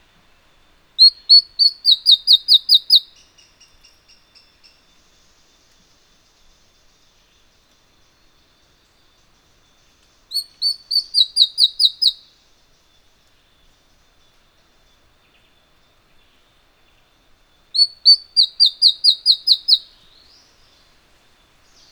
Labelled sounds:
Dull-mantled Antbird (Sipia laemosticta)
- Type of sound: song